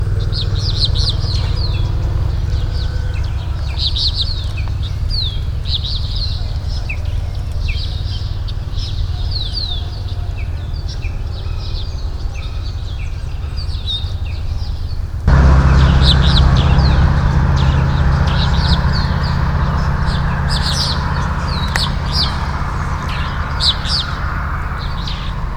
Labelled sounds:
Cuban Martin (Progne cryptoleuca)
- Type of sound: flight call
- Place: Florida, Camagüey, Cuba
- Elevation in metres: 90
- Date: 2018-03-02 11:25